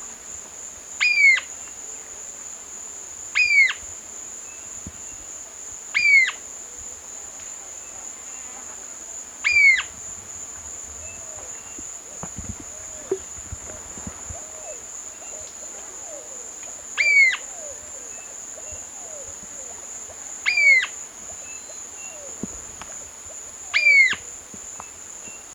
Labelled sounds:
Green-tailed Jacamar (Galbula galbula)
- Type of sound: call